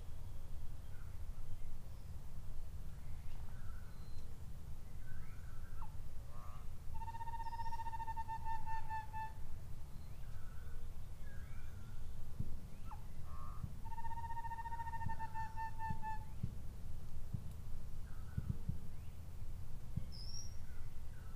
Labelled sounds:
Rufous-and-white Wren (Thryophilus rufalbus)
- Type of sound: song